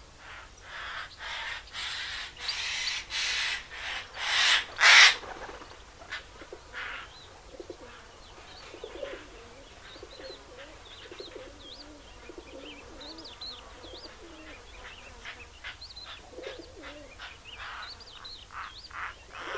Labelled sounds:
European Roller (Coracias garrulus)
- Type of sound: call